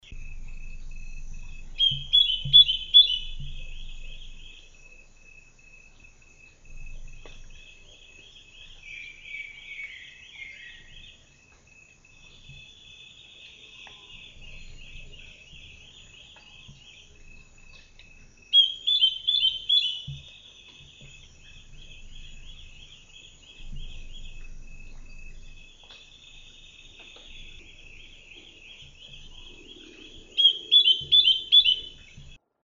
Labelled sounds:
Willis's Antbird (Cercomacroides laeta)
- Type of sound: song
- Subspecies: waimiri
- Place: PN Virua, Roraima, Brazil
- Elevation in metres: 75
- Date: 2006-08-09 06:56
- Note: By locality I believe this must be subsp waimiri, if that one is recognized